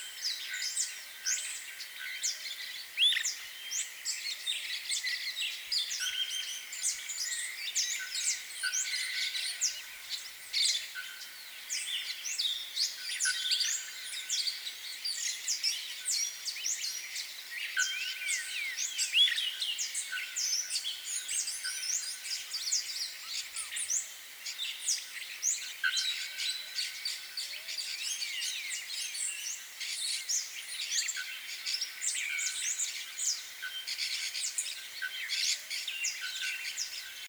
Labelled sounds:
Small-headed Elaenia (Elaenia sordida)
- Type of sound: call
- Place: Estação Ecológica de Bananal, Bananal, São Paulo, Brazil
- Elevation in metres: 1400
- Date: 2012-11-04 08:35
- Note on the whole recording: Calls on 2KHz, at T = 2; 4; 6; 8; 10s etc